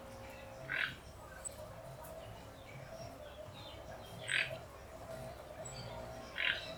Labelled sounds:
Toco Toucan (Ramphastos toco)
- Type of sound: song
- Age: adult
- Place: Reserva do Setor Sítio de Recreio Caraíbas-Goiânia, Goiás, Brazil
- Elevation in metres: 750
- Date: 2022-11-12 9:35
- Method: in the hand